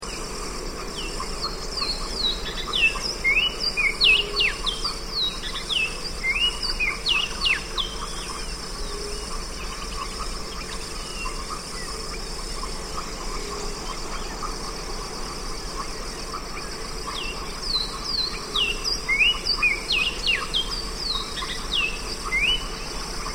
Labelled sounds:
Black-billed Seed Finch (Sporophila atrirostris)
- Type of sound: song
- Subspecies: gigantirostris
- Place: Buena Vista, Santa Cruz, Bolivia
- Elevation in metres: 325
- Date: 1992-08-24